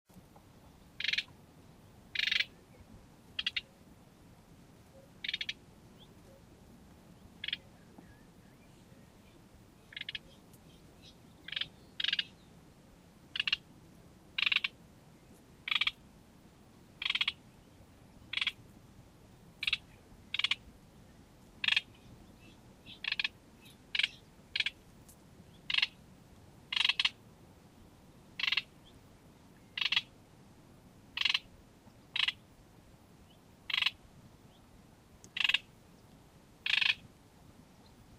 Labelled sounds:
Great Reed Warbler (Acrocephalus arundinaceus)
- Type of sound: call
- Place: Oder-Spree (near Spreenhagen), Brandenburg, Germany
- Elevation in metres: 40
- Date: 2018-07-08 04:51